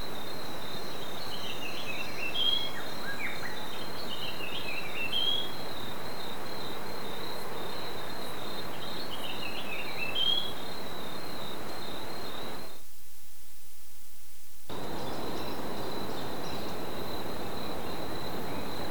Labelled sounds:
Russet-crowned Warbler (Myiothlypis coronata)
- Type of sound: song